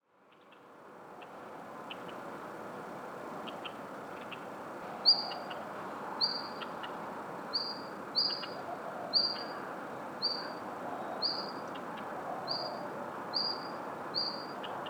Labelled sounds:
Red-flanked Bluetail (Tarsiger cyanurus)
- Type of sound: call
- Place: Tianlin Community, Shanghai, China
- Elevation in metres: 10
- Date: 2022-12-06 14:52